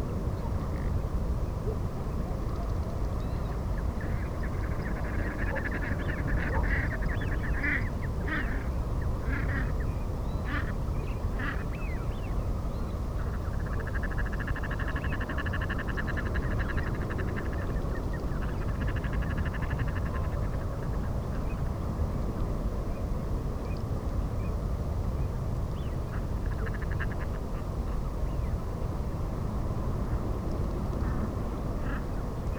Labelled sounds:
Common Shelduck (Tadorna tadorna)
- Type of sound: call
- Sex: male
- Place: Tacumshin Lake (East End), County Wexford, Ireland
- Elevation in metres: 0
- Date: 2023-01-28 23:00
- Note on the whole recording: Prolonged calling between males